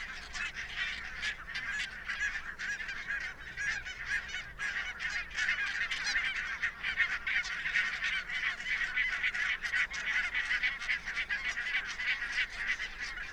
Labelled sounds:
Barnacle Goose (Branta leucopsis)